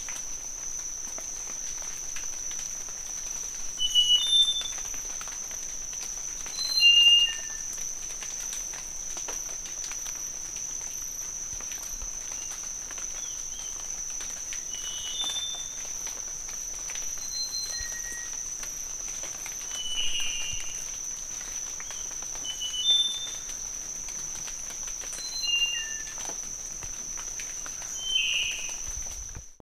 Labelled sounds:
Varied Solitaire (Myadestes coloratus)
- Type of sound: song